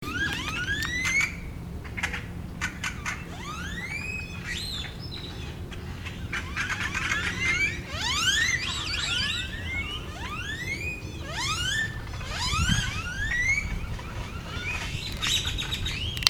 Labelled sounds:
Great-tailed Grackle (Quiscalus mexicanus)
- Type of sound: call, song
- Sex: male
- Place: Willow Grove Park (near Lake Dallas), Denton County, Texas, United States
- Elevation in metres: 160
- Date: 2016-10-21 09:30
- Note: Birds were foraging, displaying and vocalizing on the park grounds. About 100 of this species was present. More than one of the species can be heard in the recording, which was not modified